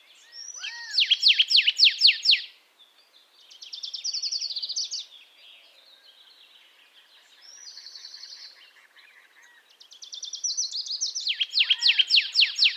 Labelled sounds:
Canyon Towhee (Melozone fusca)
- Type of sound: song